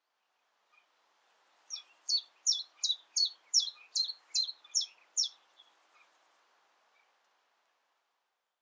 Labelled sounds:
Common Chiffchaff (Phylloscopus collybita)
- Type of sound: song
- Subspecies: collybita
- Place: Groot Rietveld, Kallo, Oost-Vlaanderen, Belgium
- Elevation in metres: 0
- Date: 2023-07-18 14:00